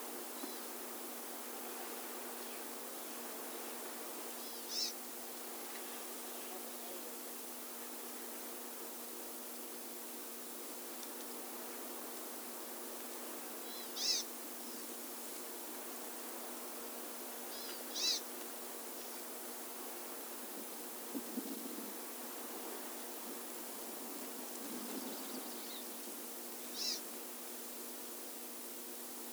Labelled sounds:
Hawaii Amakihi (Chlorodrepanis virens)
- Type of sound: call